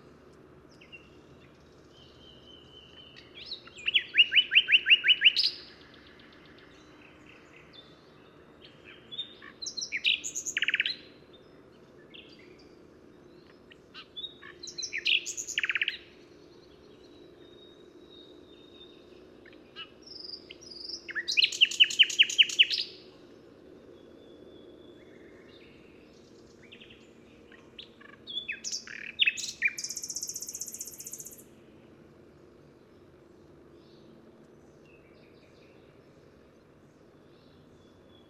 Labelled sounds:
Common Nightingale (Luscinia megarhynchos)
- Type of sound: song